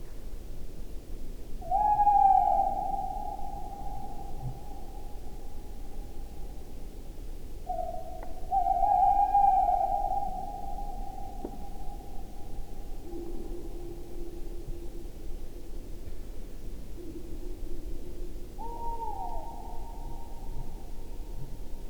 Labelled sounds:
Tawny Owl (Strix aluco)
- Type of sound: song
- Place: Österängby, Rimbo, Uppland, Sweden
- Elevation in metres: 30
- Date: 2024-02-08 19:56